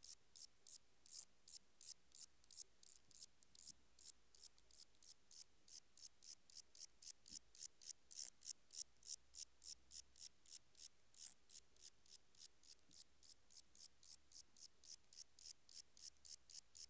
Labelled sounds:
Metrioptera saussuriana
- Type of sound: calling song